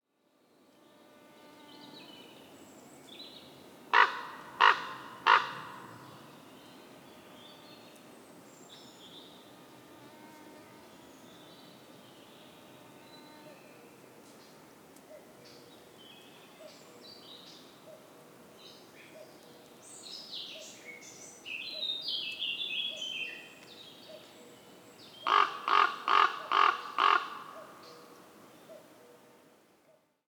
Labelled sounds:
Northern Raven (Corvus corax)
- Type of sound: call
- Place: Gmina Wyry (near Wyry), Powiat mikołowski, Śląskie, Poland
- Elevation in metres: 280
- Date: 2021-06-21 20:52
- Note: The same birds as XC658293. Mixed forest, ME 66, Tascam DR-100 MK III